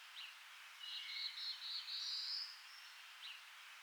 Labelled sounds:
Black-throated Blue Warbler (Setophaga caerulescens)
- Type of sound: song
- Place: Secaucus, Hudson County, New Jersey, United States
- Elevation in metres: 0
- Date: 2016-05-14 09:00